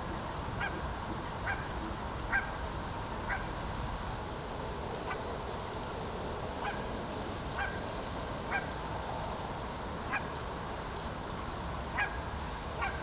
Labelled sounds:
Canada Goose (Branta canadensis)